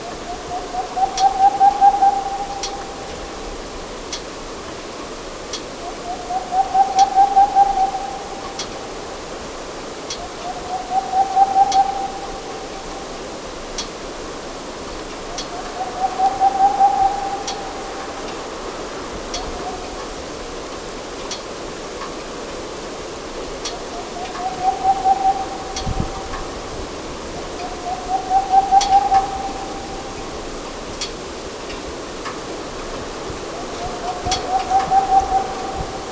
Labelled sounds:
Boreal Owl (Aegolius funereus)
- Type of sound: song
- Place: Sundsvall, Västernorrlands län, Sweden
- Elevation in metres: 340
- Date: 2020-02-24 00:30